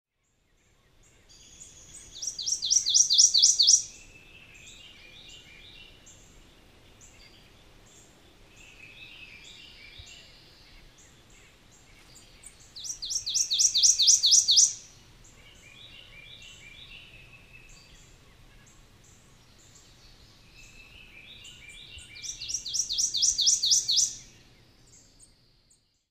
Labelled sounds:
Prothonotary Warbler (Protonotaria citrea)
- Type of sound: song
- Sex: male
- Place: Blackwell Swamp, WNWR, Madison County, Alabama, United States
- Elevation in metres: 170
- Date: 2017-05-20 08:00
- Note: Male singing from trees between the road and the swamp